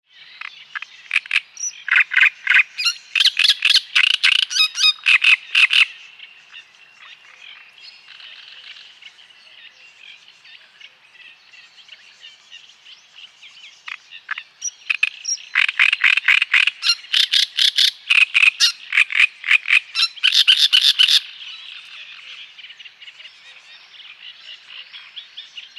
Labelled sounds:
Great Reed Warbler (Acrocephalus arundinaceus)
- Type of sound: song
- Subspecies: arundinaceus
- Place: Złotoryja (near Kopacz), Powiat złotoryjski, Dolnośląskie, Poland
- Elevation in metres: 180
- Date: 2022-06-04 06:00